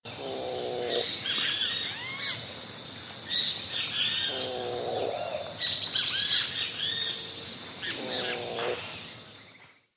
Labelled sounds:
Picazuro Pigeon (Patagioenas picazuro)
- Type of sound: call
- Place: Reserva Ecológica de Guapi Açu (REGUA), RJ, Brazil
- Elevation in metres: 30
- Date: 2015-08-22 06:30